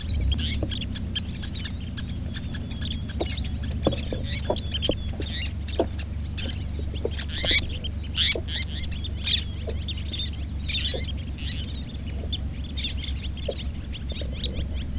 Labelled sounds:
Least Tern (Sternula antillarum)
- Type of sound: flight call
- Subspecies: browni
- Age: adult
- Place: Salina, Sinaloa, Mexico
- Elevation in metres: 0
- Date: 2020-06-10 07:00